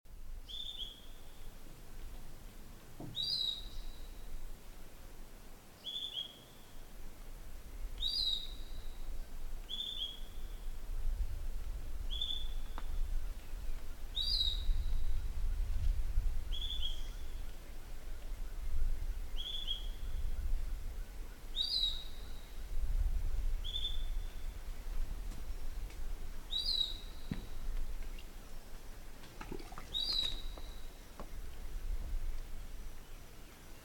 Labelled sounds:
Piratic Flycatcher (Legatus leucophaius)